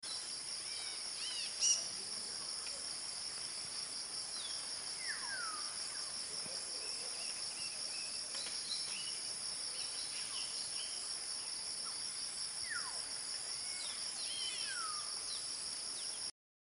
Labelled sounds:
White-fronted Falconet (Microhierax latifrons)
- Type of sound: begging call, call
- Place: Study Centre, Maliau Basin, Sabah, Borneo, Malaysia
- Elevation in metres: 240
- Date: 2013-11-03 06:00